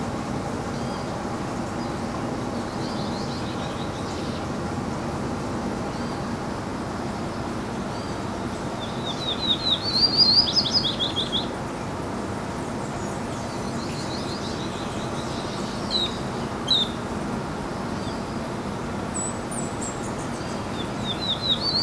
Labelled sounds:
Morelet's Seedeater (Sporophila morelleti)
- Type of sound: song
- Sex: male
- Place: El Progreso, Yoro, Honduras
- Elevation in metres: 30
- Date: 2019-07-14 06:00
- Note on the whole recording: Gravado con una TASCAM DR 05